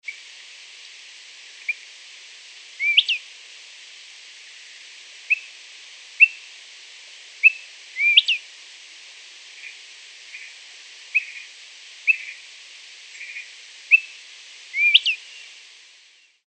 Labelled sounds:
Fire-eyed Diucon (Pyrope pyrope)
- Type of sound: song
- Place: Argentina PN Lago Puelo, Chubut, Argentina